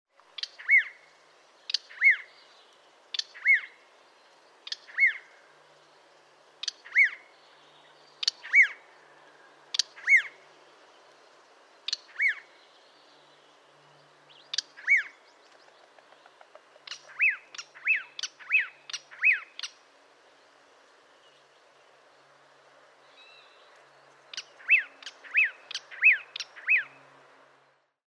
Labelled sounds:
Black-backed Puffback (Dryoscopus cubla)
- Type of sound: song
- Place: Mkhuze Game Reserve, Kwazulu-Natal, South Africa
- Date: 2014-11-04 08:00